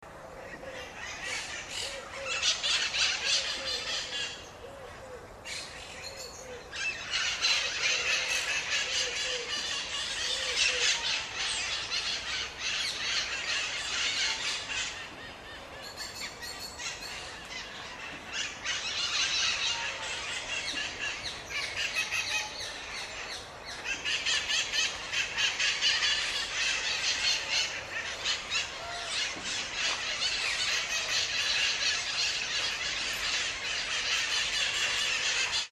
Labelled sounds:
Red-masked Parakeet (Psittacara erythrogenys)
- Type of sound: call
- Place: Jardí Botànic de la Universitat de València, Comunidad Valenciana, Spain
- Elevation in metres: 20
- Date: 2019-06-23 20:39